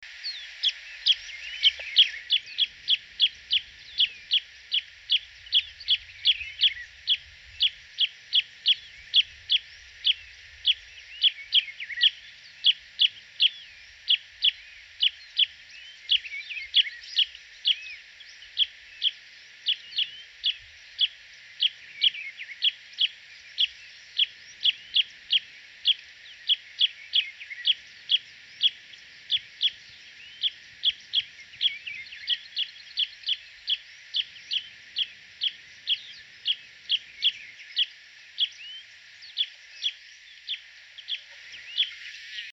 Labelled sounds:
Sincora Antwren (Formicivora grantsaui)
- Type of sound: song
- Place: Chapada Diamantina. Pai Inácio/Lençois trail, Brazil
- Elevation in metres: 750
- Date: 2019-09-09 09:30